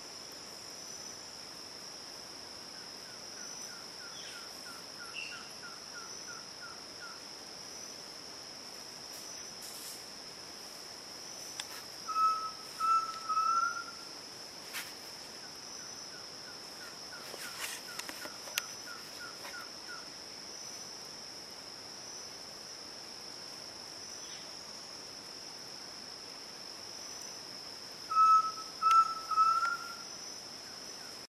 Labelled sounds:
Undulated Tinamou (Crypturellus undulatus)
- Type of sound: song